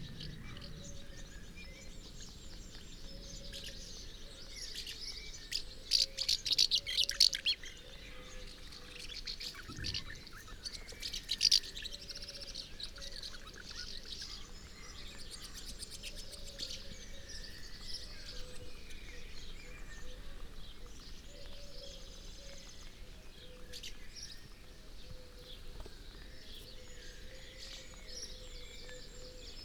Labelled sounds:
Common House Martin (Delichon urbicum)